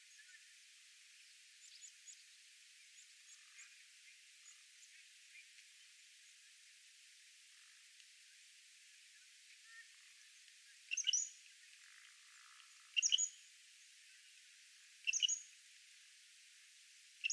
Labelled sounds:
Iberian Grey Shrike (Lanius meridionalis)